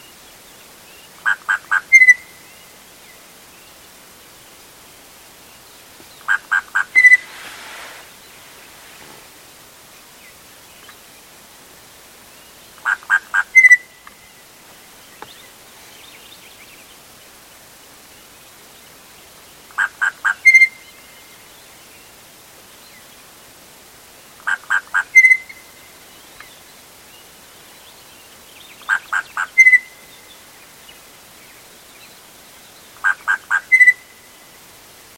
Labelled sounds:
Bokmakierie (Telophorus zeylonus)
- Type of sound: call
- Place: Graaff-Reinet, Western District, Eastern Cape, South Africa
- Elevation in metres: 700
- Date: 2018-02-27 07:00